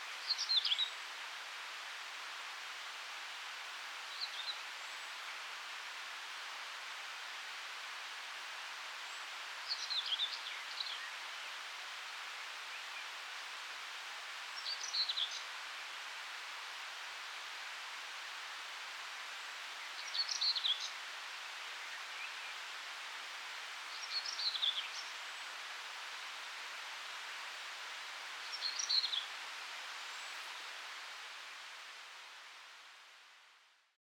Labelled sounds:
Common Whitethroat (Curruca communis)
- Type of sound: subsong